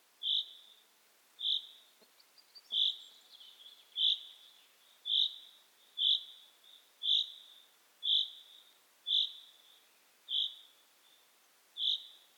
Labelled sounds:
Common Chaffinch (Fringilla coelebs)
- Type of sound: call
- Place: Gmina Stary Sącz (near Przysietnica), Nowy Sącz County, Lesser Poland Voivodeship, Poland
- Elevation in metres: 600
- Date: 2022-04-01 11:00